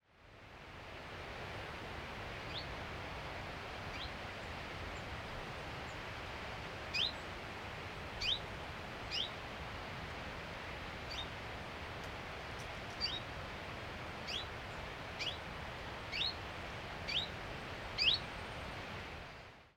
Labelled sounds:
Common Chiffchaff (Phylloscopus collybita)
- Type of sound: call
- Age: juvenile
- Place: Hällögern; Västerbotten, Sweden
- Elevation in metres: 0
- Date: 2022-09-27 06:30
- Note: Migrant calling from Alder copse. Binaural recording